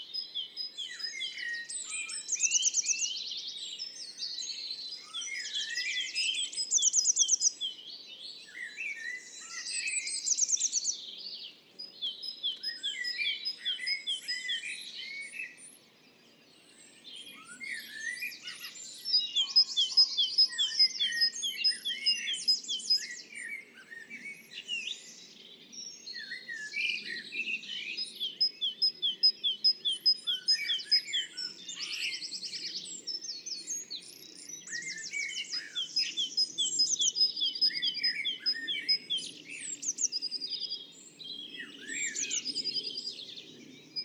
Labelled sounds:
Great Tit (Parus major)
- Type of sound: song